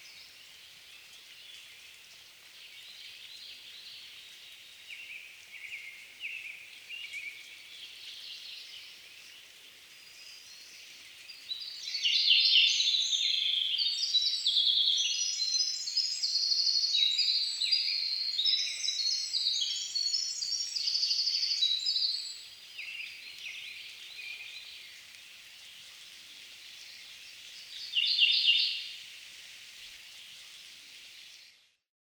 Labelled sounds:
Mourning Warbler (Geothlypis philadelphia)
- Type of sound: song